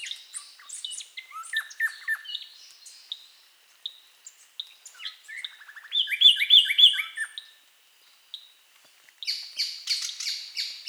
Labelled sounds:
Sepia-brown Wren (Cinnycerthia olivascens)